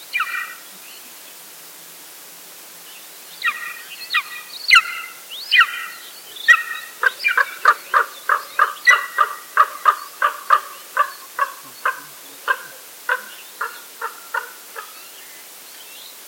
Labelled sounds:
Golden Eagle (Aquila chrysaetos)